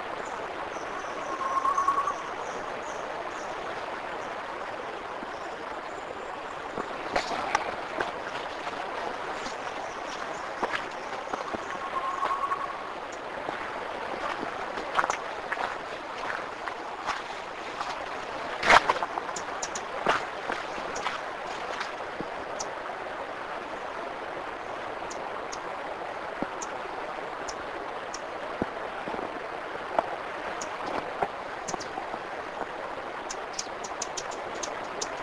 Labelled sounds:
Grey-naped Antpitta (Grallaria griseonucha)
- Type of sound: song